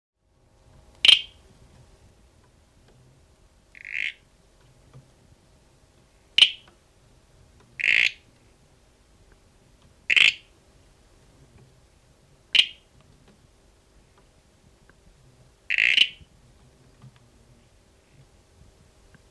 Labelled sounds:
Variable Reed Frog (Hyperolius concolor)